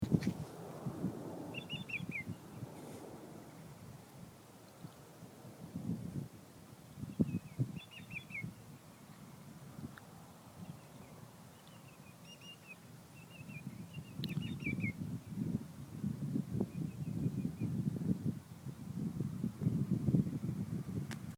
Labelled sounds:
Greater Yellowlegs (Tringa melanoleuca)
- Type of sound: call
- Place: Hwy 95 @ S Ave 6 E - Flooded Field, Yuma, Yuma County, Arizona, United States
- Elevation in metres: 40
- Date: 2013-07-31 18:00
- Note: There were 7 or 8 Greater Yellowlegs in a flooded field. These could have been mild alarm calls but I was pretty far (100m +) away and they seemed more like contact calls. Birds were calling both in flight while moving to different areas of the field to forage and while walking and foraging. You can hear mostly 3 and 4 note calls as well as a 6 note call towards the end of the recording in the background